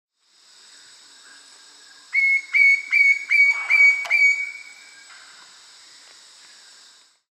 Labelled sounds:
Ringed Woodpecker (Celeus torquatus)
- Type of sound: call
- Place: Mozeskreek area, W Suriname, Suriname
- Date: 2010-03-14